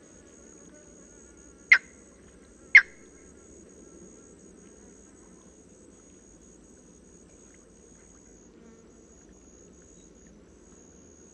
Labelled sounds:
Green Heron (Butorides virescens)
- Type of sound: call